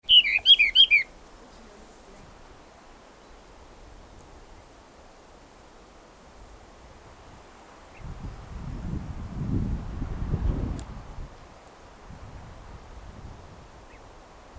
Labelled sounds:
Western Orphean Warbler (Curruca hortensis)
- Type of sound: song
- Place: La Montagne Noir, La Liviniere, France
- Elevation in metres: 200
- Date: 2011-05-11
- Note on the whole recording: One of three here in the vineyards